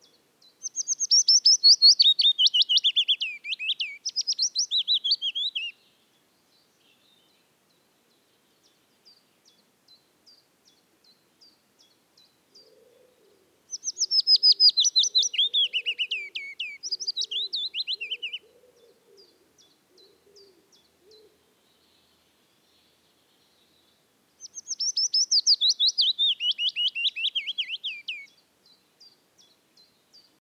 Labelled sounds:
Willow Warbler (Phylloscopus trochilus)
- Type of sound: song